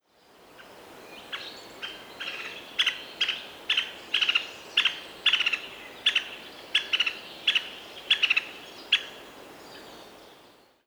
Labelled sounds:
White-backed Woodpecker (Dendrocopos leucotos)
- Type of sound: call
- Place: Väänikvere, Tartu, Tartu County, Estonia
- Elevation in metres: 60
- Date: 2022-04-13 09:30